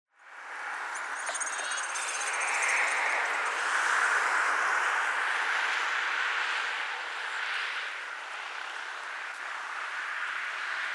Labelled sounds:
Rusty-browed Warbling Finch (Microspingus erythrophrys)
- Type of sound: call, flight call
- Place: Pojo, Carrasco, Cochabamba Department, Bolivia
- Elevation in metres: 2400
- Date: 2018-09-14 10:30